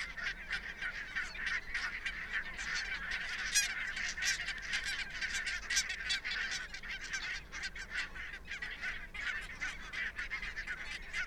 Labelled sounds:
Barnacle Goose (Branta leucopsis)